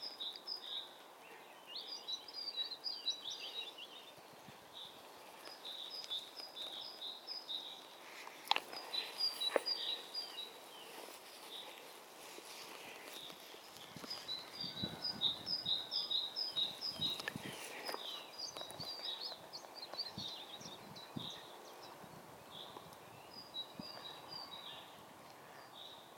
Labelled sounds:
Willow Warbler (Phylloscopus trochilus)
- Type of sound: song